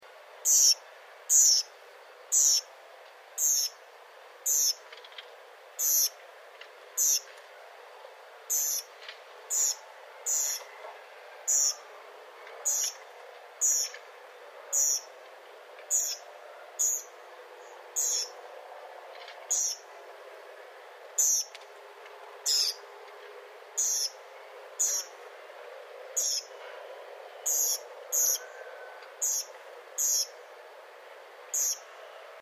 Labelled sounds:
Mediterranean Flycatcher (Muscicapa tyrrhenica)
- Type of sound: call
- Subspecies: balearica
- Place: Cales Piques, Menorca, Balearic islands, Spain
- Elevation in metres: 20
- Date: 2012-07-27 11:01